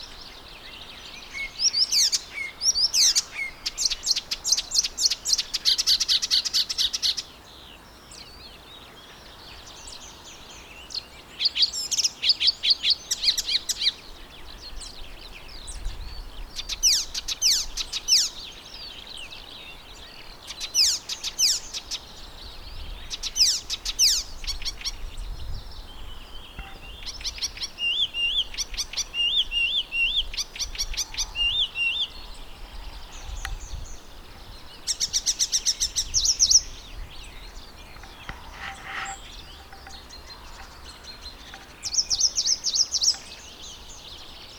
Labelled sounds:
Icterine Warbler (Hippolais icterina)
- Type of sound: song